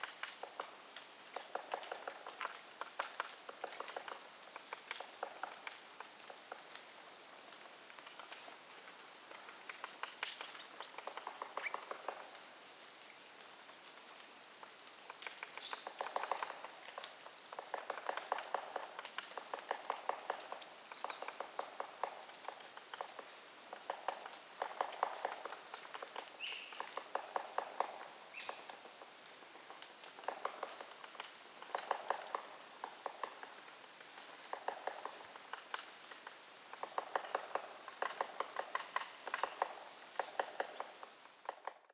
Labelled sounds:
Hawfinch (Coccothraustes coccothraustes)
- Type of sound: call